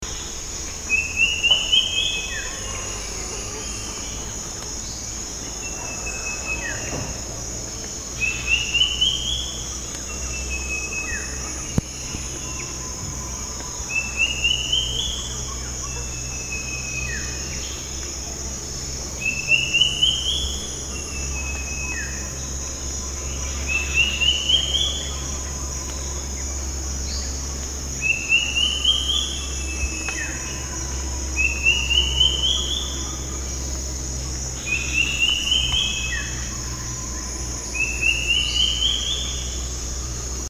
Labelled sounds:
Square-tailed Drongo-Cuckoo (Surniculus lugubris)
- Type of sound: song
- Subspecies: brachyurus
- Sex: male
- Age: adult
- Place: Kinabatangan District (near Kinabatangan), Bahagian Sandakan, Sabah, Malaysia
- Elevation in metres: 20
- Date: 2022-05-25 07:00